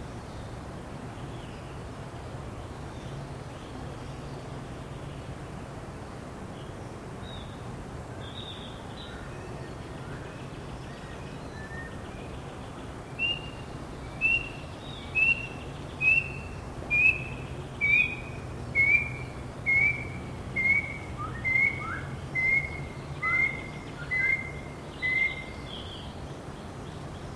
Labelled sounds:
Rusty-breasted Cuckoo (Cacomantis sepulcralis)
- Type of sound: song